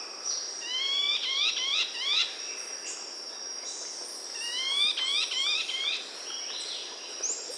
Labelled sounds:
Tawny-crowned Greenlet (Tunchiornis ochraceiceps)
- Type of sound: call
- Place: Reserva Natural La Isla Escondida, Orito, Putumayo, Colombia
- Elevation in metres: 850
- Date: 2019-01-01 07:00